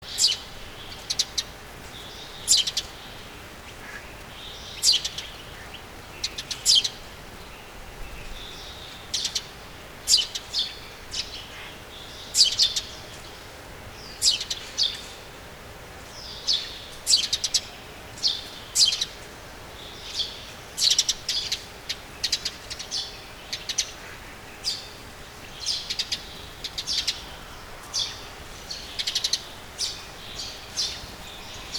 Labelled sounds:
Eurasian Tree Sparrow (Passer montanus)
- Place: Department of Lifescience, National Taiwan University, Taipei, Taiwan
- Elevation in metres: 15
- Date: 2011-03-19 10:04